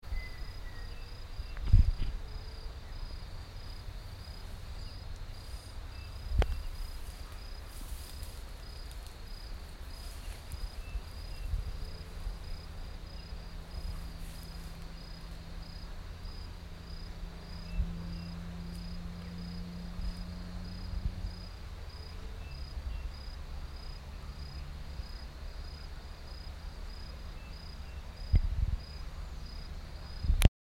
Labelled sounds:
Striped Cuckoo (Tapera naevia)
- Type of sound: call
- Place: Iporá, State of Goiás, Brazil
- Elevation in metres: 600
- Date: 2015-07-30 08:24
- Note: Recorded in a field next to vereda in IF Goiano School Farm, in the company of Ruan Henrique Silveira Martins